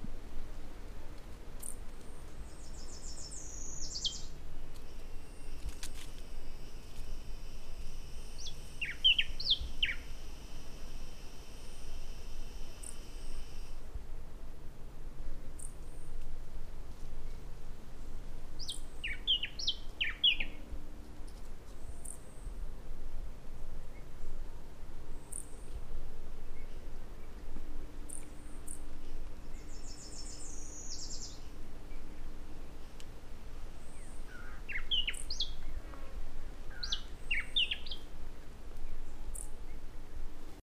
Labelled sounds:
Tropical Parula (Setophaga pitiayumi)
- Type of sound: song
- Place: Finca Ramírez, vereda Ayacucho, San Cayetano, Norte de Santander, Colombia
- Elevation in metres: 550
- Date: 2009-12-19 09:30
- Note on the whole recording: BSA 763